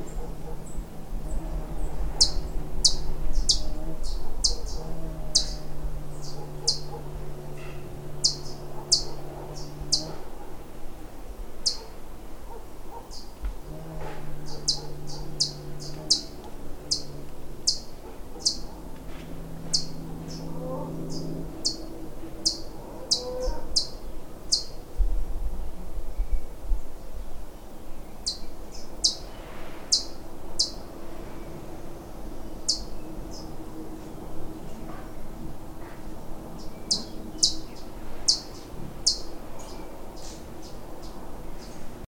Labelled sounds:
Sparkling Violetear (Colibri coruscans)
- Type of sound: call